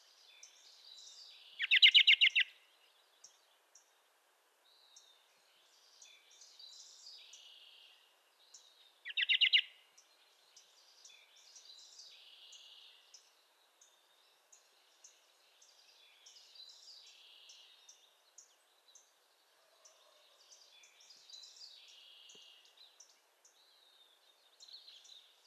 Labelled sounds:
American Robin (Turdus migratorius)
- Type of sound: call